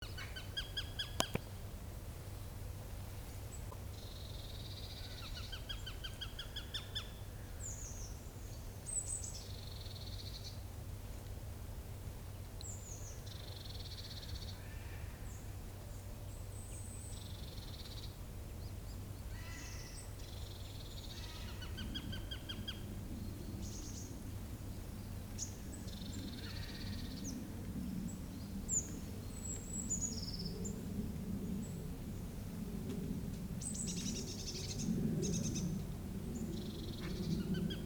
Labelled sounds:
Eurasian Sparrowhawk (Accipiter nisus)
- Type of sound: call
- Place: Urzhumka, Zvenigovsky District, Mari El Republic, Russian Federation
- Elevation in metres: 60
- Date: 2013-09-13 09:00